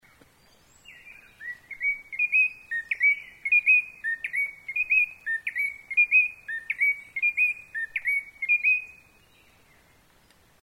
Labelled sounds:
Munchique Wood Wren (Henicorhina negreti)
- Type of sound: song
- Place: Galapagos Road, El Cairo / San Jose del Palmar, Valle del Cauca / Choco, W Andes, Colombia
- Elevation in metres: 1935
- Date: 2012-03-21 14:30